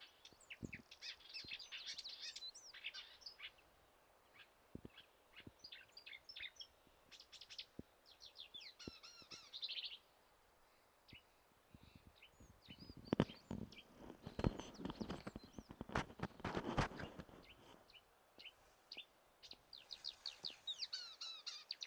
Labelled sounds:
Marsh Warbler (Acrocephalus palustris)
- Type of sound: song